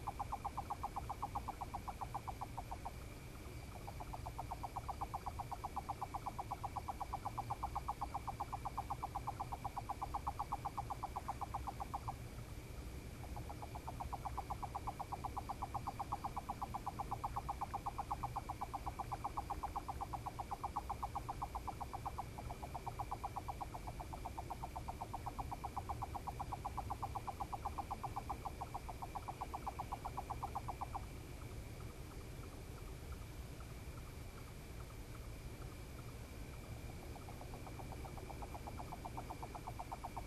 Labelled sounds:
Red-necked Nightjar (Caprimulgus ruficollis)